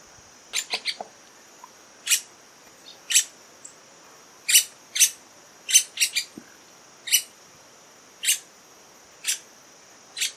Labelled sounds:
Little Woodpecker (Veniliornis passerinus)
- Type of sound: call
- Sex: female, male
- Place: Reserva do Setor Sítio de Recreio Caraíbas-Goiânia, Goiás, Brazil
- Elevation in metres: 750
- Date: 2020-08-07 16:19